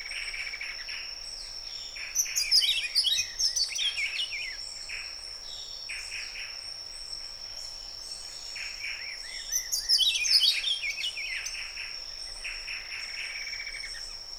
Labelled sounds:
Buff-throated Saltator (Saltator maximus)
- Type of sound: song